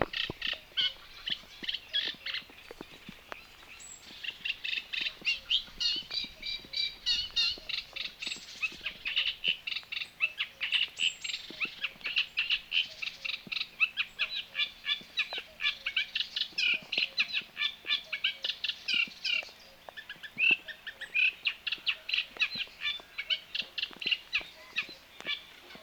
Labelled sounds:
Eurasian Reed Warbler (Acrocephalus scirpaceus)
- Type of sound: song
- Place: Milicz Ponds, Ruda Sułowska, Dolnośląskie, Poland
- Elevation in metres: 90
- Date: 2020-06-24 9:10